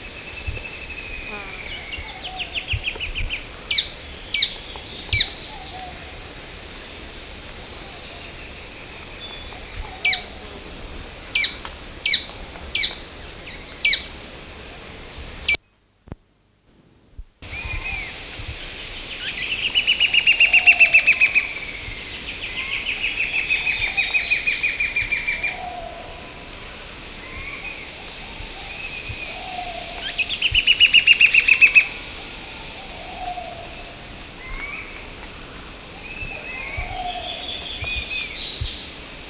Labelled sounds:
White-flanked Antwren (Myrmotherula axillaris)
- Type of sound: call